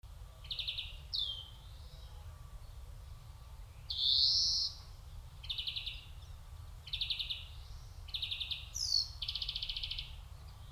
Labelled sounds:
European Greenfinch (Chloris chloris)
- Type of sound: song
- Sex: male
- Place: Córdoba, Córdoba, Andalucía, Spain
- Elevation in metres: 110
- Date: 2018-04-01